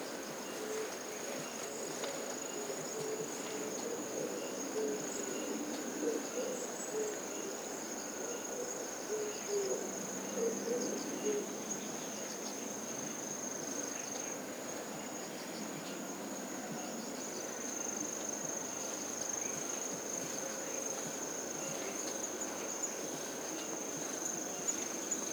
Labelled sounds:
Oriental Turtle Dove (Streptopelia orientalis)
- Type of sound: song